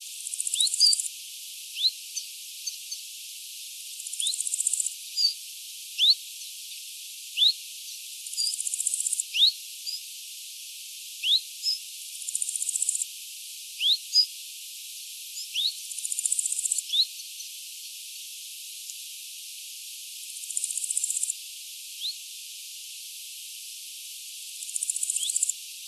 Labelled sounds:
Common Chiffchaff (Phylloscopus collybita)
- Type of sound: call
- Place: Augsburg, Siebentischwald, east Siebenbrunner Quellflur, Germany
- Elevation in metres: 500
- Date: 2013-08-01 16:00